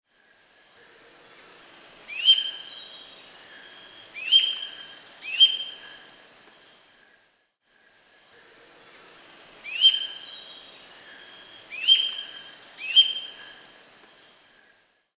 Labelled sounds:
Dagua Thrush (Turdus daguae)
- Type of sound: call
- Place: Esmeraldas: Gualpi de Ónzole, Río Ónzole, Ecuador
- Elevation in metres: 60
- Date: 1999-08-18